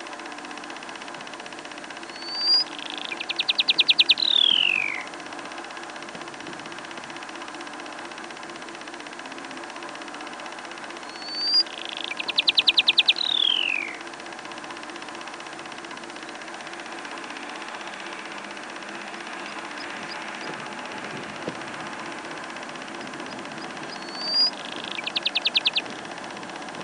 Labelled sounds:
African Rock Pipit (Anthus crenatus)
- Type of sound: song